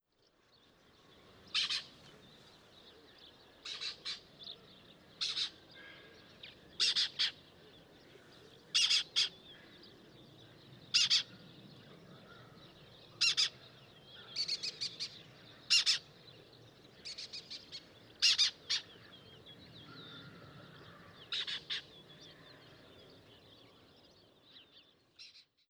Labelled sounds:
Lesser Kestrel (Falco naumanni)
- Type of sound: call
- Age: adult
- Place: Torrijos (near Albarreal de Tajo), Toledo, Castilla-La Mancha, Spain
- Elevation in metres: 480
- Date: 2023-02-26 10:00
- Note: Calls of several couples in a little breeding colony